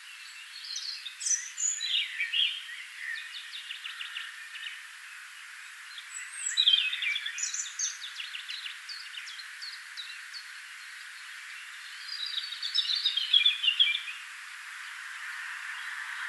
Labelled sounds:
European Robin (Erithacus rubecula)
- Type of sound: song